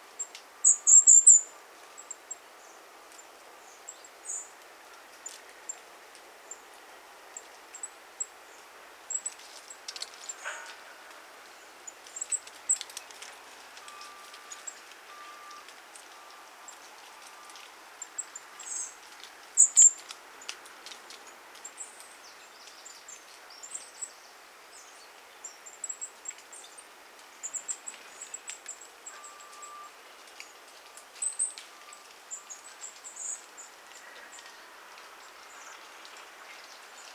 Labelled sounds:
Common Firecrest (Regulus ignicapilla)
- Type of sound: call